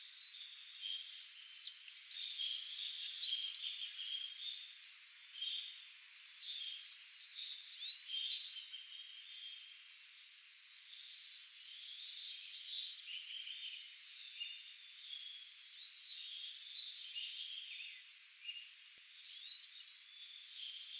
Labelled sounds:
Brown Creeper (Certhia americana)
- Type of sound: call
- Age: adult
- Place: Thornton Creek Ravine, Seattle, King County, Washington, United States
- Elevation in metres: 60
- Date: 2020-04-19 07:00
- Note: Bird working it's way a up a small tree. Frequency of the call was amplified to bring it out